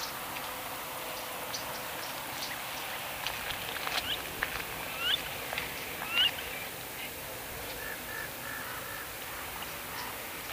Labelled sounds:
Black-necked Grebe (Podiceps nigricollis)
- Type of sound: call